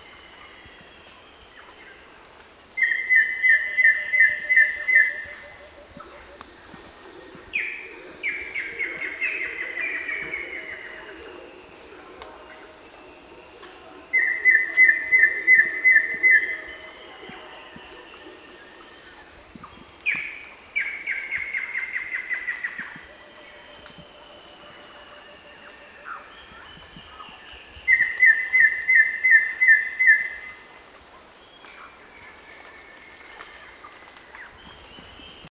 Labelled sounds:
Goeldi's Antbird (Percnostola goeldii)
- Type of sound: song